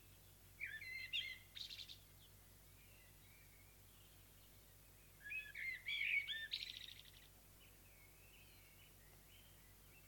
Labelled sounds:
Common Blackbird (Turdus merula)
- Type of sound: dawn song